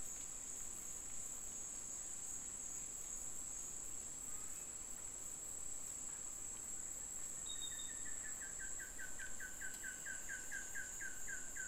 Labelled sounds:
Buff-throated Woodcreeper (Xiphorhynchus guttatus)
- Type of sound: song